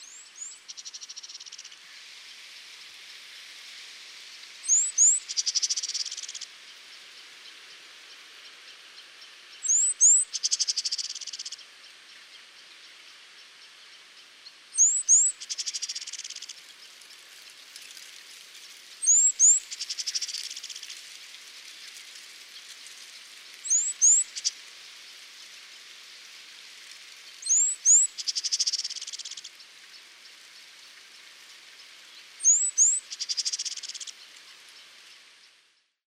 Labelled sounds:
Red-cheeked Cordon-bleu (Uraeginthus bengalus)
- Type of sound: call